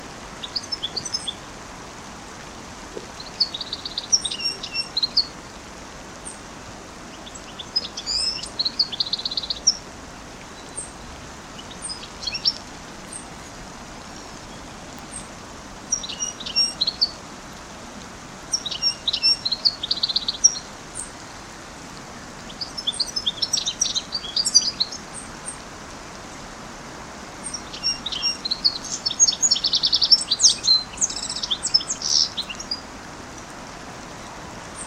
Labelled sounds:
European Goldfinch (Carduelis carduelis)
- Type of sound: song
- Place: Estuário do Âncora, Caminha, Viana do Castelo, Portugal
- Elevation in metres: 0
- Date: 2024-03-30 10:45